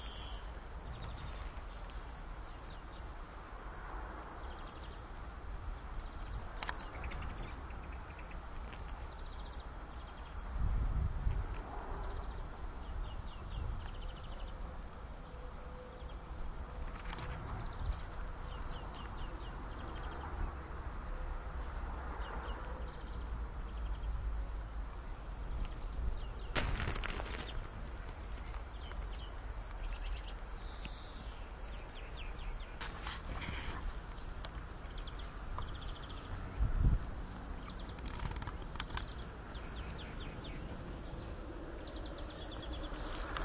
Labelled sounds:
European Greenfinch (Chloris chloris)
- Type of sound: song